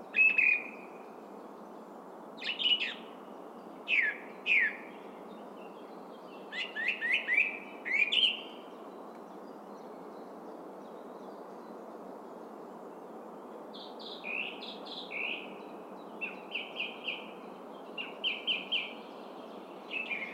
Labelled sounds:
Song Thrush (Turdus philomelos)
- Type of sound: song